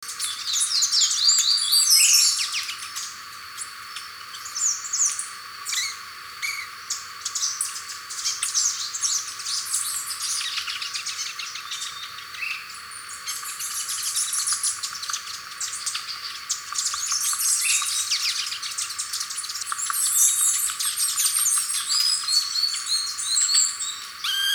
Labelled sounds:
Grey-headed Tanager (Eucometis penicillata)
- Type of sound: song
- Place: Três Lagoas, Três Lagoas, Mato Grosso do Sul, Brazil
- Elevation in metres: 320
- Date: 2019-07-27 05:30